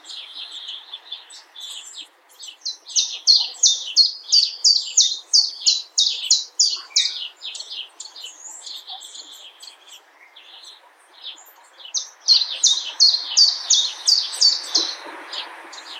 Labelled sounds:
Common Chiffchaff (Phylloscopus collybita)